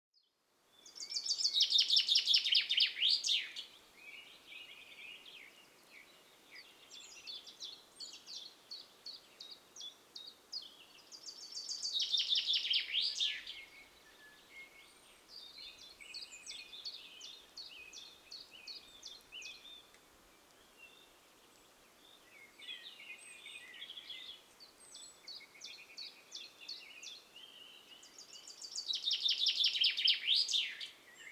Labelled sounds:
Common Chaffinch (Fringilla coelebs)
- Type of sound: song
- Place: Kolochava, Mizhhirs'kyi district, Zakarpattia Oblast, Ukraine
- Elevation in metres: 1400
- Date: 2023-05-12 07:40